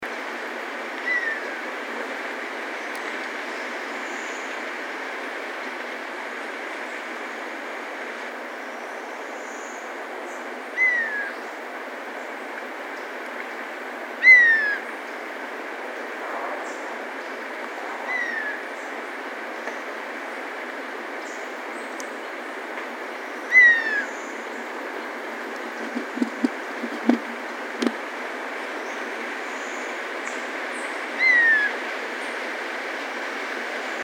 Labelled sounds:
Barred Hawk (Morphnarchus princeps)
- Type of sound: flight call
- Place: Distrito Metropolitano de Quito, Pichincha, Ecuador
- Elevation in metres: 1900
- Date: 2014-07-08 10:00